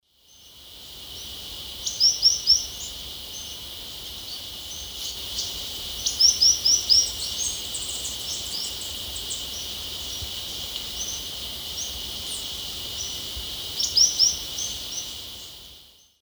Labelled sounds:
White-winged Tanager (Piranga leucoptera)
- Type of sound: song, song of a female
- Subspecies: ardens
- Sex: female
- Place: Zamora-Chinchipe: Río Bombuscaro, Ecuador
- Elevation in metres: 1000
- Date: 1995-08-08